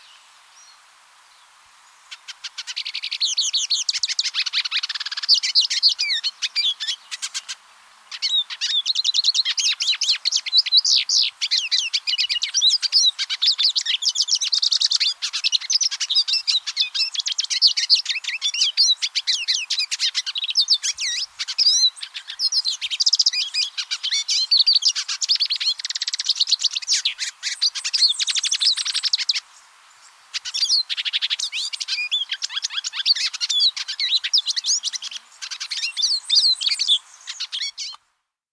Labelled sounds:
Hooded Siskin (Spinus magellanicus)